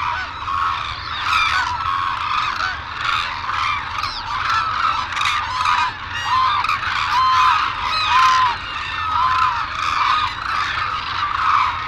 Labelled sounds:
Hooded Crane (Grus monacha)